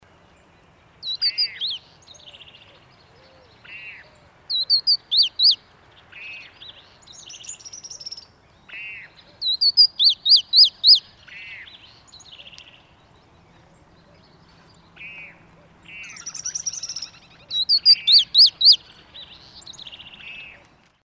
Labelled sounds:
Masked Gnatcatcher (Polioptila dumicola)
- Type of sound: song
- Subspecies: dumicola
- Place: Barra do Quaraí, Brazil
- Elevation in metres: 50
- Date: 2004-08-26 08:47